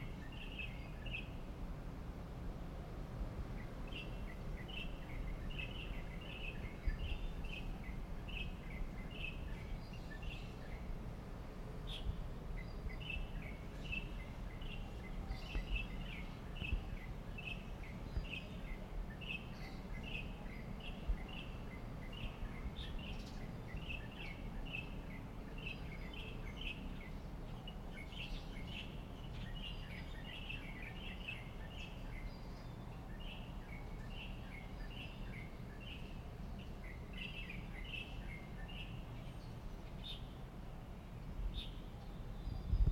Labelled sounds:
Light-vented Bulbul (Pycnonotus sinensis)
- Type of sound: song